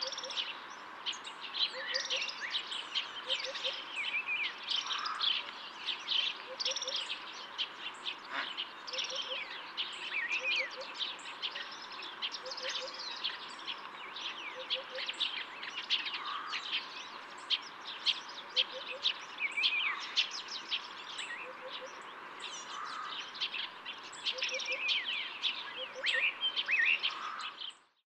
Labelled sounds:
Tibetan Blackbird (Turdus maximus)
- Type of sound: song